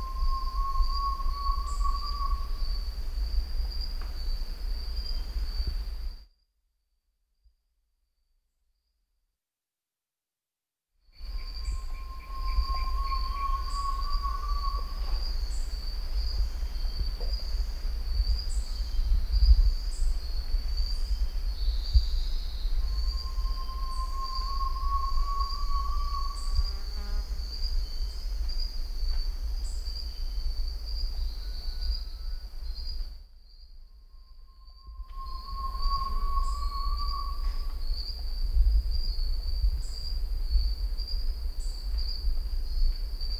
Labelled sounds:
Tepui Antpitta (Myrmothera simplex)
- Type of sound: song